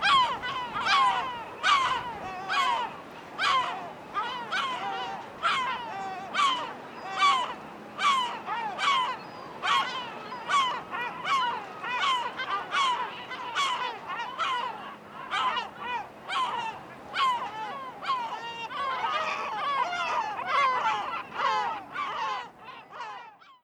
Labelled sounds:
Yellow-legged Gull (Larus michahellis)